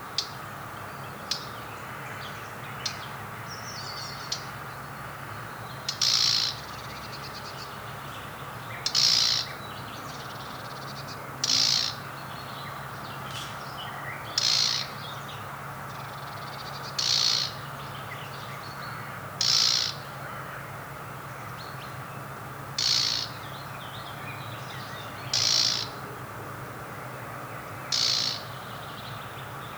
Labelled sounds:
Blyth's Reed Warbler (Acrocephalus dumetorum)